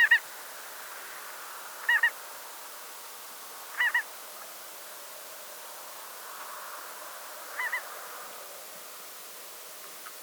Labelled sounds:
Greater White-fronted Goose (Anser albifrons)
- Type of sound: flight call